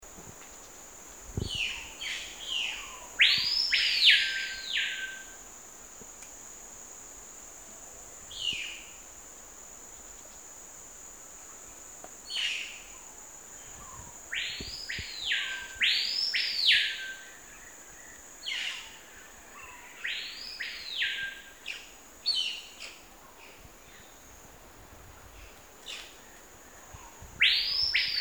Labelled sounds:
Violaceous Jay (Cyanocorax violaceus)
- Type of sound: call
- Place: Mucajaí, Roraima, Brazil
- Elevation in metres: 280
- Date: 2022-01-13 11:56